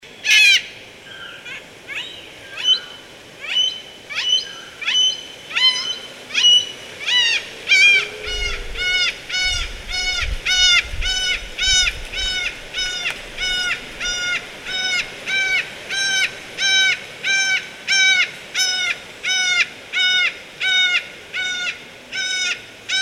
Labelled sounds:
Blue-eyed Cockatoo (Cacatua ophthalmica)
- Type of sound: call
- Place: Pokili Reserve, New Britain, Bismarck Archipelago, Papua New Guinea
- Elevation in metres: 30
- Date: 2007-07-08 09:01
- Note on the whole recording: Loud!